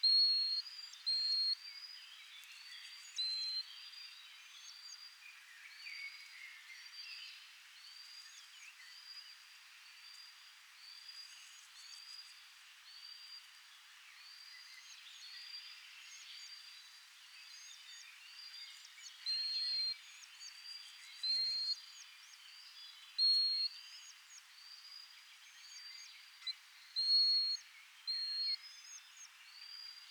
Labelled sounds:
Common Sandpiper (Actitis hypoleucos)